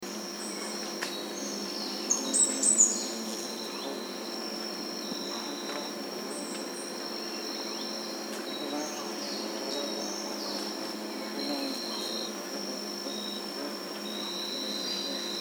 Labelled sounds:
Black-fronted Flowerpecker (Dicaeum igniferum)
- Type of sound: call
- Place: Kisol, Flores, Indonesia
- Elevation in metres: 160
- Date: 2012-08-13 10:00
- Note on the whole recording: This could be a song?